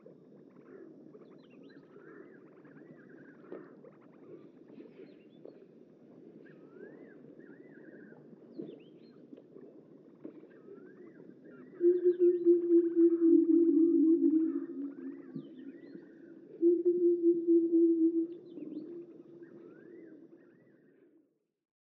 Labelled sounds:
Coppery-tailed Coucal (Centropus cupreicaudus)
- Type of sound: song